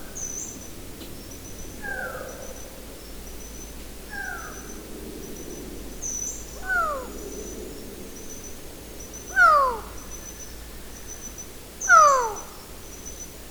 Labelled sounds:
Collared Forest Falcon (Micrastur semitorquatus)
- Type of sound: song